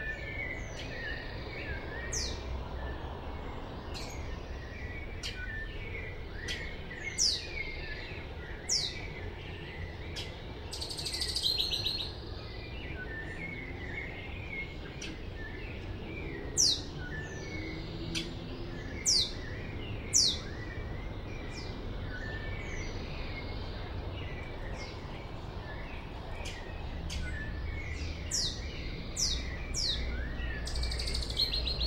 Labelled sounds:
White-throated Towhee (Melozone albicollis)
- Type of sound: song